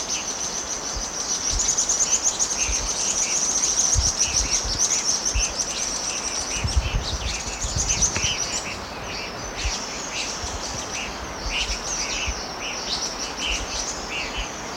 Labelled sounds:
Rusty-fronted Barwing (Actinodura egertoni)
- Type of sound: call, song
- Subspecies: egertoni
- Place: Trashigang, Bhutan
- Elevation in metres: 900
- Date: 1995-01-23 09:30
- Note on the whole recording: A bit of removal of noisy parts, in broadleaf forest in mixed species flock